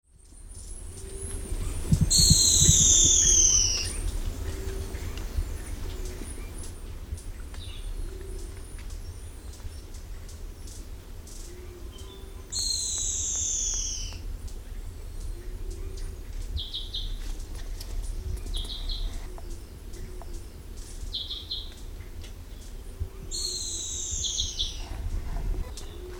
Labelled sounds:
Rufous-headed Pygmy Tyrant (Pseudotriccus ruficeps)
- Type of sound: song
- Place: Refugio del Tororoy, above Guayabetal, Cundinamarca, Colombia
- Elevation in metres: 2200
- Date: 2022-04-22 06:30